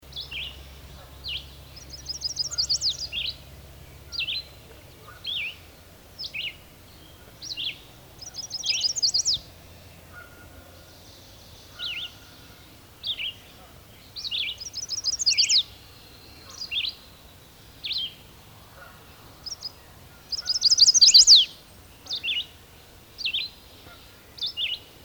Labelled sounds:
Chestnut-sided Warbler (Setophaga pensylvanica)
- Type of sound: song
- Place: Watts Flats WMA, Town of Harmony (near Ashville), Chautauqua County, New York, United States
- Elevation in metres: 440
- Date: 2016-05-20 09:15
- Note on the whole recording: Original recording. No filtering db boost or interval shortening